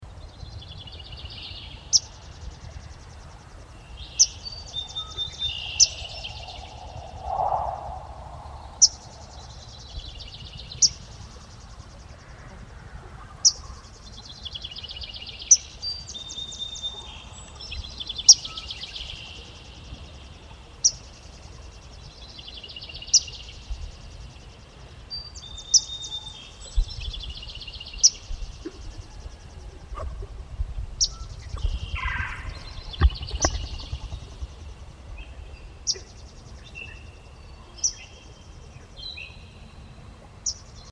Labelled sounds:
American Yellow Warbler (Setophaga aestiva)
- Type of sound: call
- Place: Harmony (near Ashville), Chautauqua County, New York, United States
- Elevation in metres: 440
- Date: 2014-06-21 08:30
- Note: I used Noise Reduction and amplified the sound by 5db, but did not change the time between calls. I used playback to bring the bird into the open where I could identify it visually